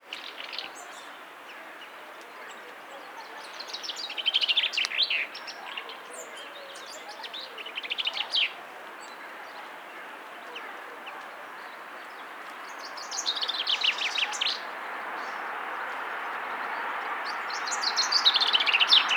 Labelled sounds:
Common Chaffinch (Fringilla coelebs)
- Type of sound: plastic song
- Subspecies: coelebs
- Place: Cordes-sur-Ciel, Tarn, Occitanie, France
- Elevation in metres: 220
- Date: 2017-02-20 08:10